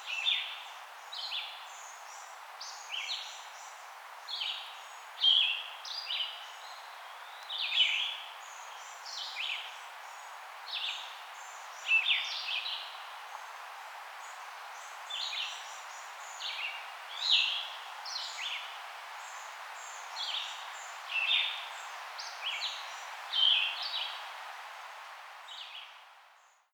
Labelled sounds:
Yellow-throated Vireo (Vireo flavifrons)
- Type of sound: song